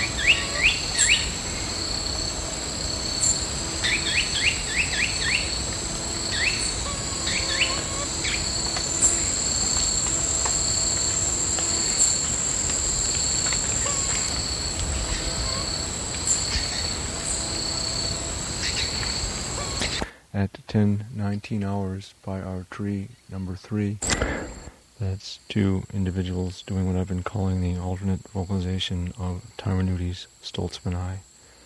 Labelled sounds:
Dwarf Tyrant-Manakin (Tyranneutes stolzmanni)
- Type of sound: call